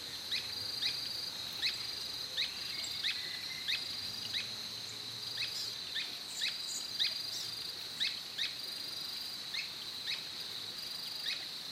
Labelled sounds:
Rusty-backed Spinetail (Cranioleuca vulpina)
- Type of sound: call
- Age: adult
- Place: Caturaí-Goiás Rio dos peixes, Brazil
- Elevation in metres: 700
- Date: 2023-05-07 7:59
- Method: in the hand